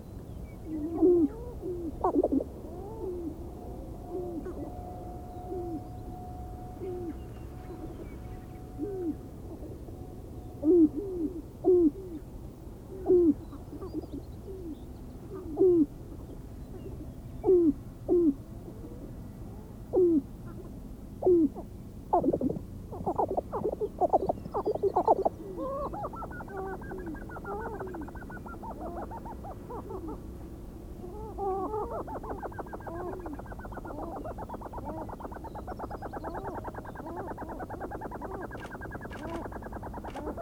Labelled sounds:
Sharp-tailed Grouse (Tympanuchus phasianellus)